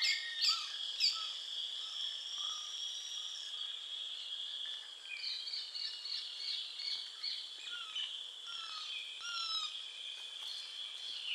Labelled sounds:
Guira Cuckoo (Guira guira)